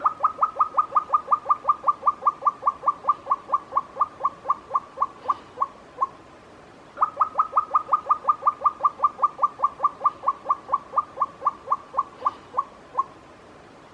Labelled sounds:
Moustached Turca (Pteroptochos megapodius)
- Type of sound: call, song
- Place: Quebrada Macul Park (near La Florida), Santiago, Región Metropolitana, Chile
- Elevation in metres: 650
- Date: 2020-09-03 11:30